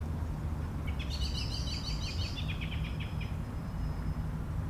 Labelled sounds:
Common Blackbird (Turdus merula)
- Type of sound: alarm call
- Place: Córdoba, Córdoba, Andalucía, Spain
- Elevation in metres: 130
- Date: 2017-11-19